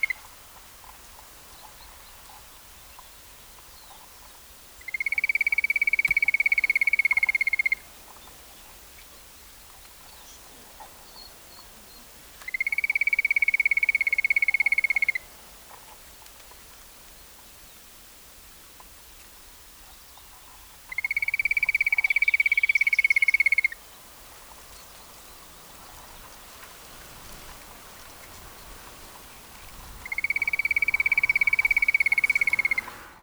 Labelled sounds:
Olive-crowned Crescentchest (Melanopareia maximiliani)
- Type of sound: song